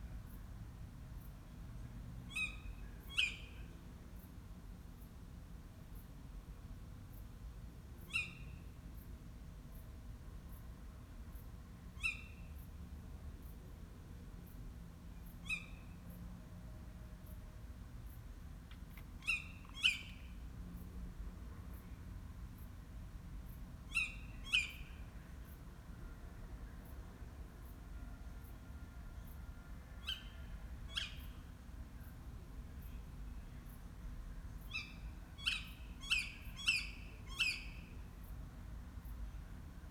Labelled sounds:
Tawny Owl (Strix aluco)
- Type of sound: alarm call